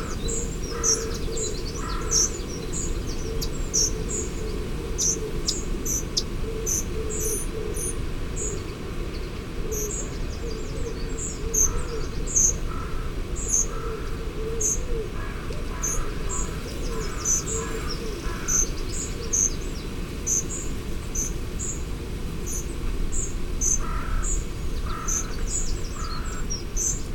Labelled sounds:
Spotted Flycatcher (Muscicapa striata)